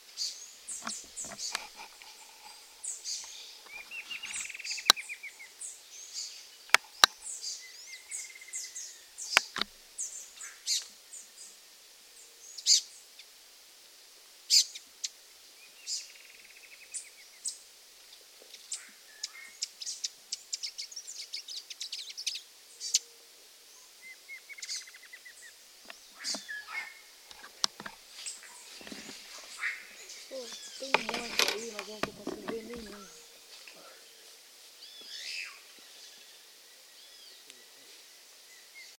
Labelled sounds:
Red-legged Honeycreeper (Cyanerpes cyaneus)
- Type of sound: call